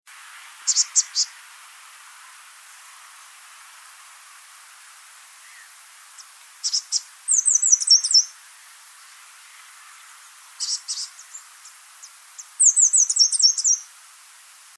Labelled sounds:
Southern Double-collared Sunbird (Cinnyris chalybeus)
- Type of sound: call, song
- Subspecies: chalybeus
- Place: Koeberg Nature Reserve, South Africa
- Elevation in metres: 20
- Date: 2010-05-28 9:17